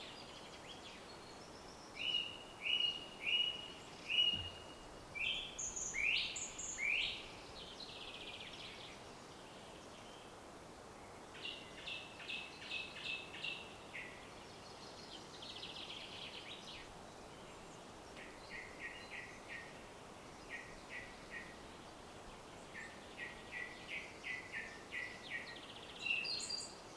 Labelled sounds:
Song Thrush (Turdus philomelos)
- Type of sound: song